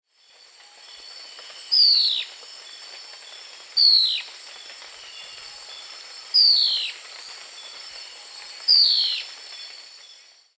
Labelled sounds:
Ocellated Antbird (Phaenostictus mcleannani)
- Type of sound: call
- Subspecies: pacificus
- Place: Esmeraldas: Playa de Oro, village and vicinity, Río Santiago, Ecuador
- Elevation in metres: 130
- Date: 1997-06-12